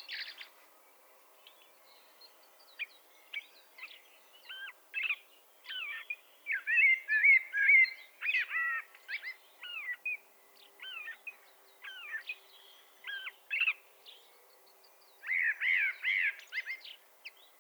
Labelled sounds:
Common Blackbird (Turdus merula)
- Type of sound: song